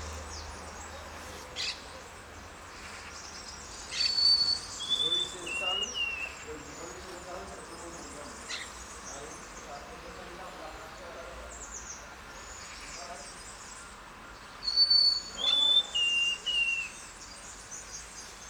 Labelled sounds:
White-throated Sparrow (Zonotrichia albicollis)
- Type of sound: song